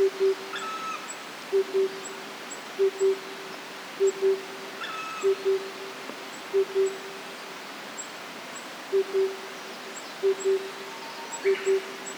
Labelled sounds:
Oriental Cuckoo (Cuculus optatus)
- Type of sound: call